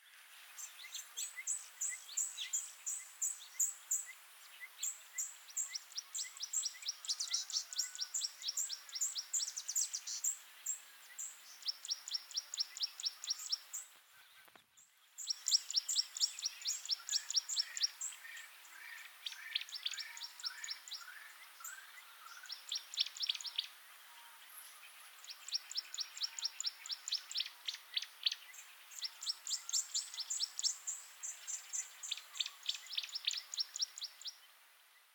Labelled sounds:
Northern Red Bishop (Euplectes franciscanus)
- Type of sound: song
- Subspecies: franciscanus
- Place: Réserve naturelle de Popenguine, Thiès, Senegal
- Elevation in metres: 40
- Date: 2019-09-15 10:30